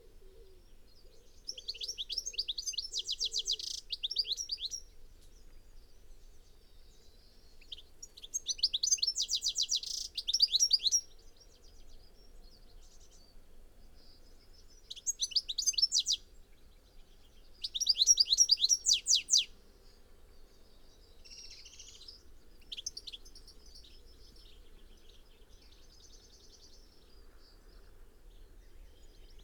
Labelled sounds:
European Goldfinch (Carduelis carduelis)
- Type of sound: flight call, song
- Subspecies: carduelis
- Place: Ryedale District (near West Lutton), North Yorkshire, England, United Kingdom
- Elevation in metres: 90
- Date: 2018-07-14 05:54